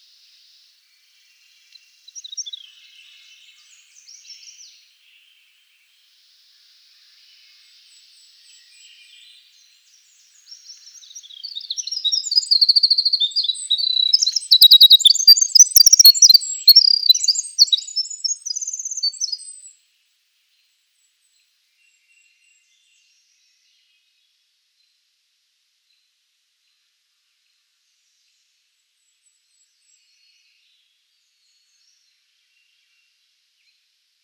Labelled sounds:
Winter Wren (Troglodytes hiemalis)
- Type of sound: song